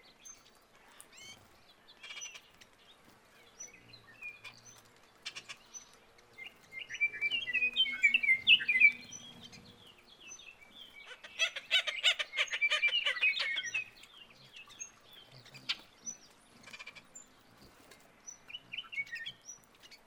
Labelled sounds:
Scott's Oriole (Icterus parisorum)